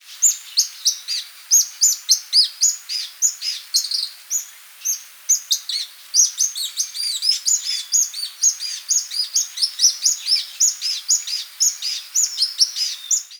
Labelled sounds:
Tropical Kingbird (Tyrannus melancholicus)
- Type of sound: begging call
- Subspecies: satrapa
- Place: Tubac Bridge, Santa Cruz Co., AZ, United States
- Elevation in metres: 950
- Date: 2013-09-12 13:30